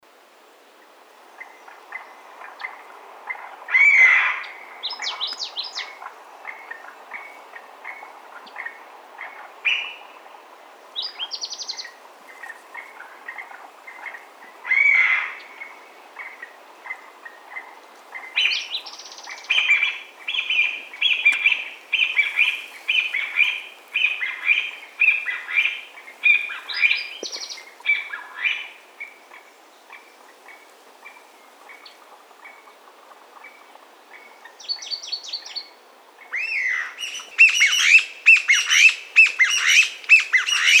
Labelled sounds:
Chinese Bamboo Partridge (Bambusicola thoracicus)
- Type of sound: call, song
- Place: Longcanggou, Yingjing, Sichuan, China
- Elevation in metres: 1800
- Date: 2014-05-31 13:36
- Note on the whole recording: Pair of birds in dense bamboo